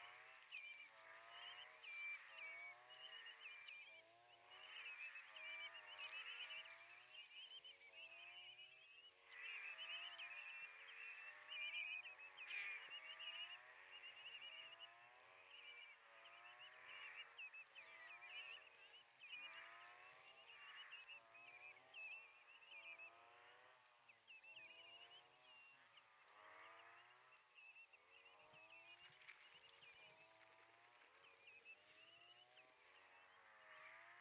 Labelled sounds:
Terek Sandpiper (Xenus cinereus)
- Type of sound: flight call